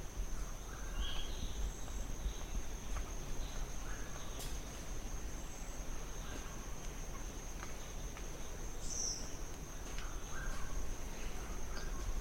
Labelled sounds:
Sao Tome Thrush (Turdus olivaceofuscus)
- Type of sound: alarm call